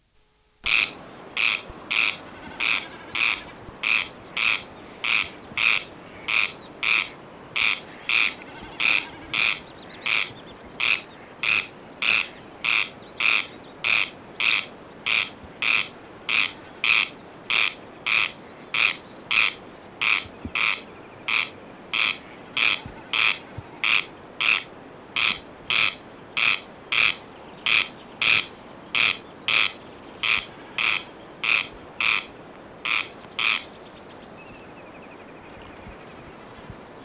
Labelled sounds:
Corn Crake (Crex crex)
- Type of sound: song
- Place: Vindbrovägen, Årike Fyris, Uppsala län, Sweden
- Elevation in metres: 10
- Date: 1996-06-03 23:45